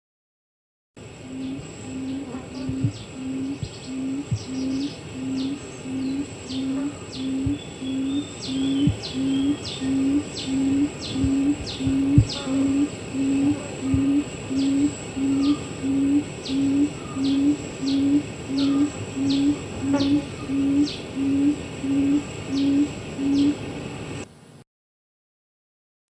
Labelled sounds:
Barred Buttonquail (Turnix suscitator)
- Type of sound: song
- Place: Tuyen Lam, Vietnam
- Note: female?